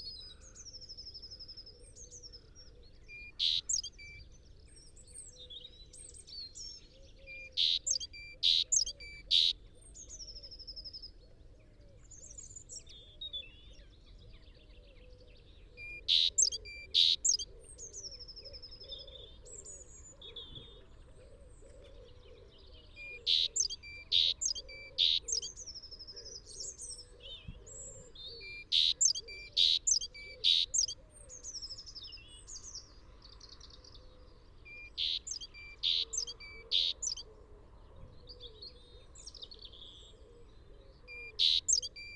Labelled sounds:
Great Tit (Parus major)